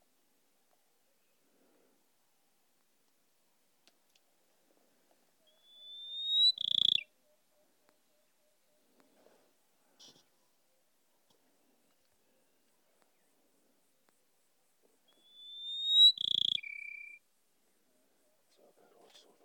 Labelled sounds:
African Rock Pipit (Anthus crenatus)
- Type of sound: also gives trilling s2a with end note (similar to other tswalu and groblershoop